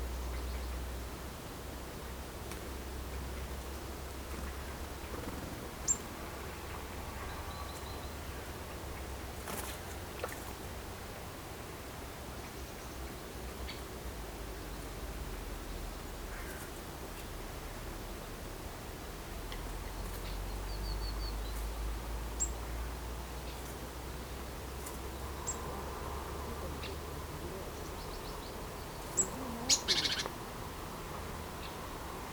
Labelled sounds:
Great Tit (Parus major)
- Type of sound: call